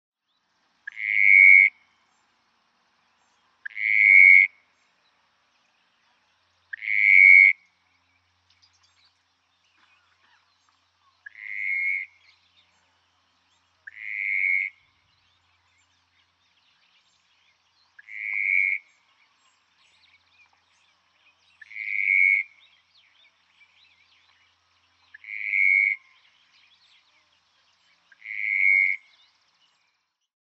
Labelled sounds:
Brubru (Nilaus afer)
- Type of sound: song
- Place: Kilimanjaro Golf and Wildlife Estate, Usa River, Arusha, Tanzania
- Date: 2019-10-28 09:30